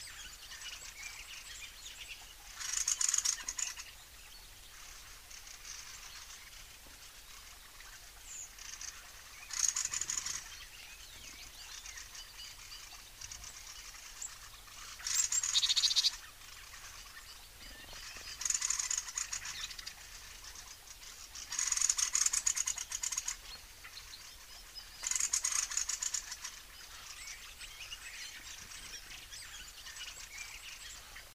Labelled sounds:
Mistle Thrush (Turdus viscivorus)